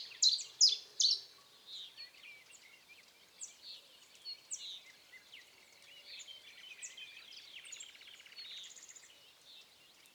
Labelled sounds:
Common Chiffchaff (Phylloscopus collybita)
- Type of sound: song